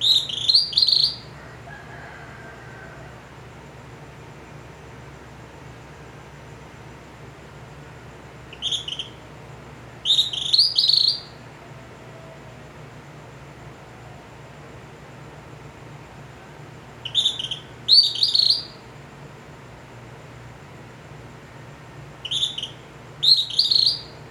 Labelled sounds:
Tropical Kingbird (Tyrannus melancholicus)
- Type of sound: song